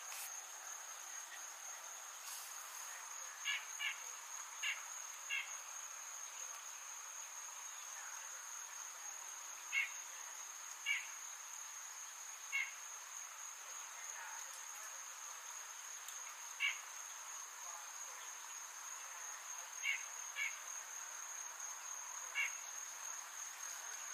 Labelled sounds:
White-breasted Nuthatch (Sitta carolinensis)
- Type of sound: call
- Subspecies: carolinensis
- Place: Stratton Lane, United States
- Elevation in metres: 280
- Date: 2014-09-27 16:00